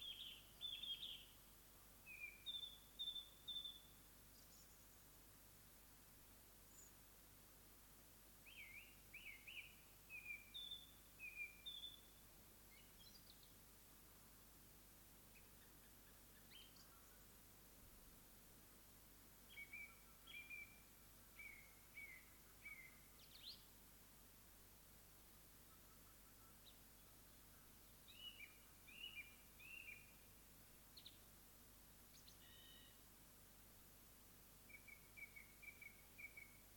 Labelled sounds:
Song Thrush (Turdus philomelos)
- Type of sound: song